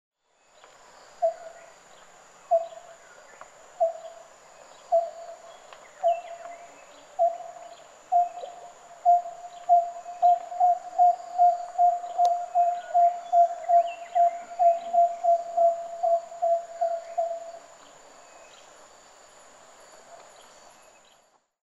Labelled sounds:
Lesser Coucal (Centropus bengalensis)
- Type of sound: song
- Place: Lower Kinabatangan River, Sabah, Borneo, Malaysia
- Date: 2017-02-12 17:00